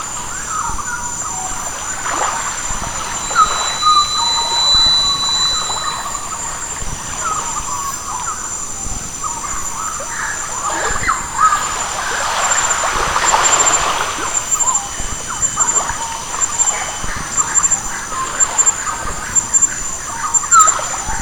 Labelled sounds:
Glossy-mantled Manucode (Manucodia ater)
- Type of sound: song
- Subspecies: ater
- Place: Batanta Island, Papua Barat, Indonesia
- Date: 1997-10-25 05:20